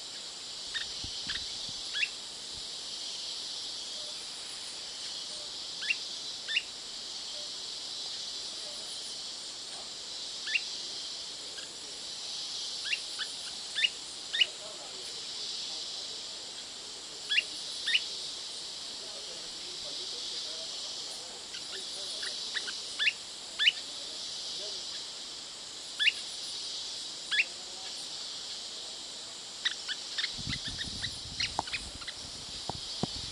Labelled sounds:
Yellow Tyrannulet (Capsiempis flaveola)
- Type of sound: call